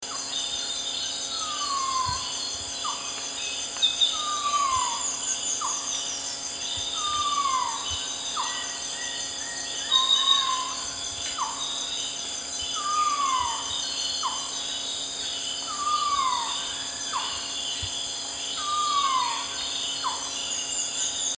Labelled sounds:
Pavonine Quetzal (Pharomachrus pavoninus)
- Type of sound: song
- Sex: male
- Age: adult, uncertain
- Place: Tupana lodge, Amazonas, Brazil
- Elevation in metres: 40
- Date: 2020-08-16 07:00